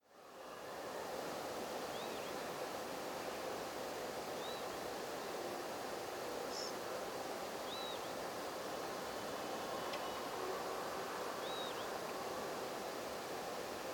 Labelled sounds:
Northern Lapwing (Vanellus vanellus)
- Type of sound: nocturnal flight call
- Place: Tarnos, Landes, Nouvelle-Aquitaine, France
- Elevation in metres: 40
- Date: 2020-08-24 06:23
- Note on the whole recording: Filters used : high pass filter : 1500 kHz - 12 dB, amplify : 10dB, fade in, fade out